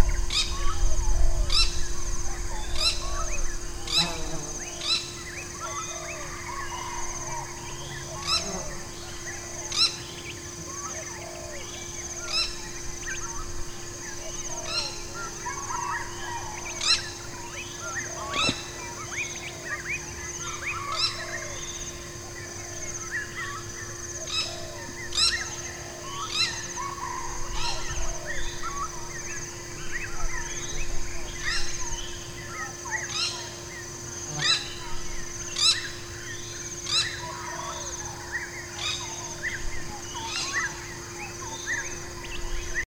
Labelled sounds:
Red-vented Barbet (Psilopogon lagrandieri)
- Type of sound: call